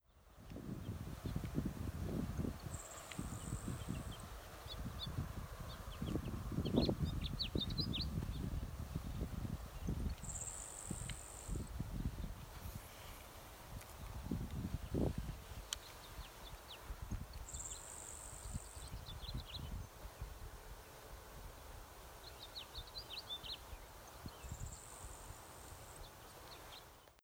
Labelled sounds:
Grasshopper Sparrow (Ammodramus savannarum)
- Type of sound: song
- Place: Goleta, Santa Barbara County, California, United States
- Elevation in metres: 20
- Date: 2018-04-10 08:00
- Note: Bird was singing from an exposed perch in an open, grassy mesa. High-pass filter used to remove wind noise